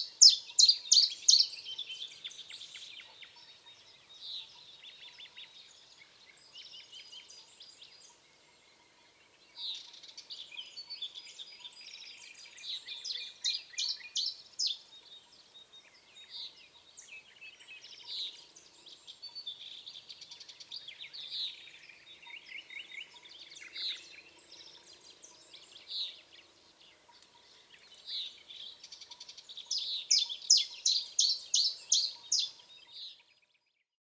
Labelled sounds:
Common Chiffchaff (Phylloscopus collybita)
- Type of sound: song